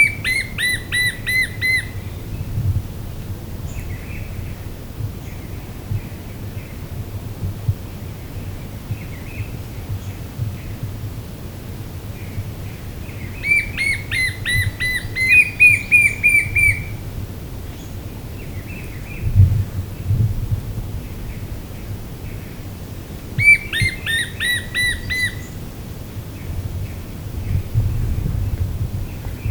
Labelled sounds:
White-shouldered Fire-eye (Pyriglena leucoptera)
- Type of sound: song